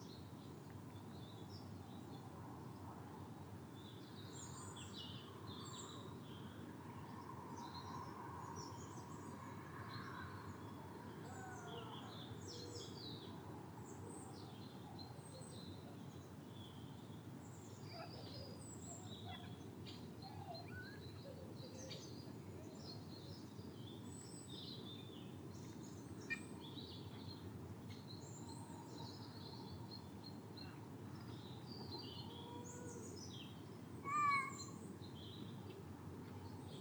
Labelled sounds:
Eurasian Blue Tit (Cyanistes caeruleus)
- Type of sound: call